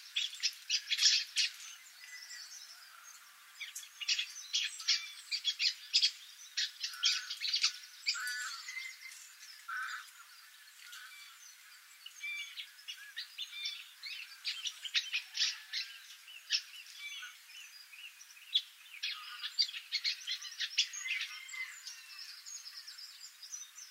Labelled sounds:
Eurasian Reed Warbler (Acrocephalus scirpaceus)
- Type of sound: Subsong